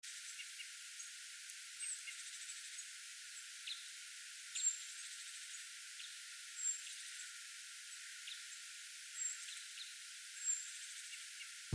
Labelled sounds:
Red Crossbill (Loxia curvirostra)
- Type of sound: flight call
- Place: Urzhumka, Zvenigovsky District, Mari El Republic, Russian Federation
- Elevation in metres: 60
- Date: 2014-03-30 08:00